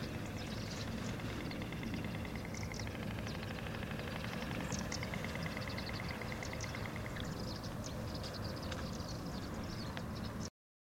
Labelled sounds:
White Stork (Ciconia ciconia)
- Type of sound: song